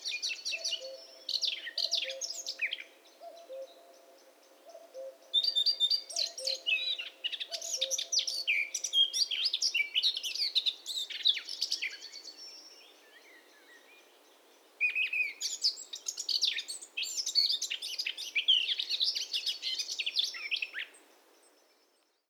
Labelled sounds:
Eurasian Blackcap (Sylvia atricapilla)
- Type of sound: song